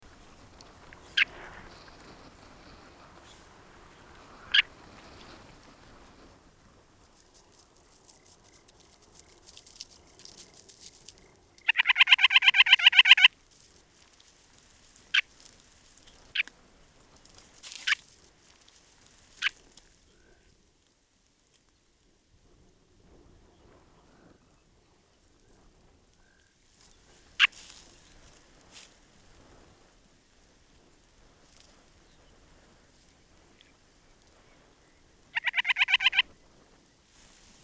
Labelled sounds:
Rock Sandpiper (Calidris ptilocnemis)
- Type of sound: call
- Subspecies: ptilocnemis
- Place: Tolstoi Point, St. Paul Island, Alaska, United States
- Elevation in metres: 20
- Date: 2013-05-28 10:30
- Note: multiple call types from the same bird as in XC142571, given from the ground as I walked towards it